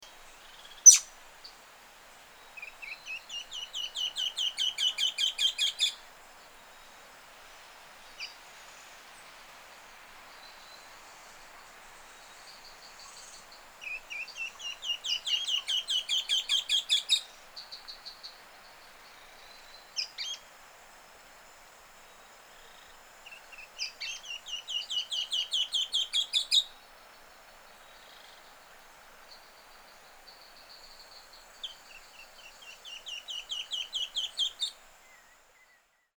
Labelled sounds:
Ceara Gnateater (Conopophaga cearae)
- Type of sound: canto
- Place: Parque das Trilhas, Brazil
- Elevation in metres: 880
- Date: 2019-03-12 11:15